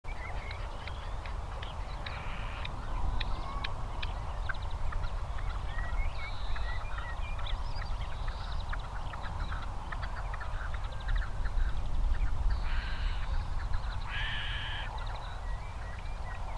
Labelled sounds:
Red-legged Partridge (Alectoris rufa)
- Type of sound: call, song
- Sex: male
- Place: espartinas, sevilla, andalucía, Spain
- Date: 2017-02-26
- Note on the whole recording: Grabada en un olivar avandonado cerca de otro que sí se laborea